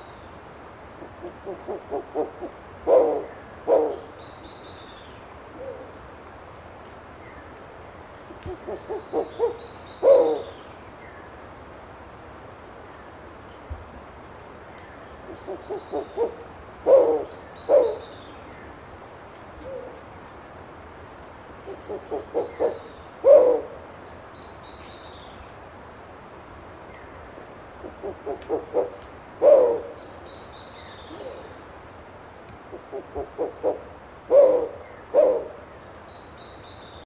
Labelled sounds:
Rufous-banded Owl (Strix albitarsis)
- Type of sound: song